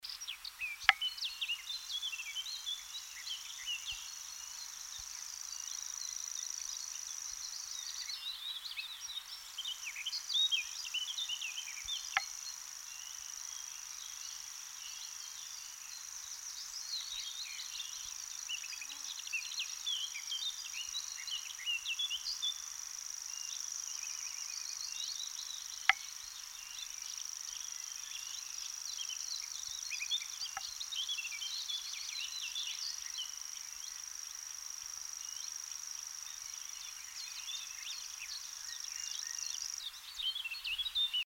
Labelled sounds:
Common Grasshopper Warbler (Locustella naevia)
- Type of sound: song
- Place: Ammersee-Ammer River mouth trails, Oberbayern, Bayern, Germany
- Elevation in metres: 550
- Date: 2017-06-08 07:30